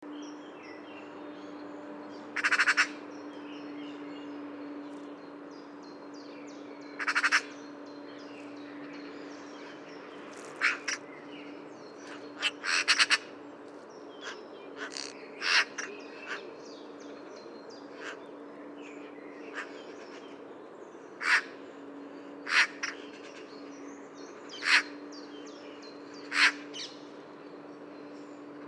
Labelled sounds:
Eurasian Magpie (Pica pica)
- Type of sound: call
- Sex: female, male
- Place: Paris, Arrondissement de Paris, Île-de-France, France
- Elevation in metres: 50
- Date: 2020-03-07 09:30